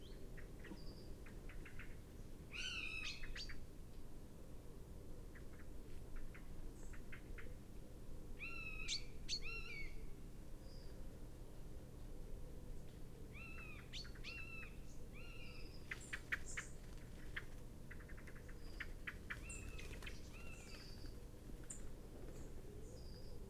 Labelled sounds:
Common Buzzard (Buteo buteo)
- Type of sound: call, flight call
- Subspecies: buteo
- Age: juvenile
- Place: Ryedale District (near West Lutton), North Yorkshire, England, United Kingdom
- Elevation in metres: 120
- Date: 2022-09-02 06:39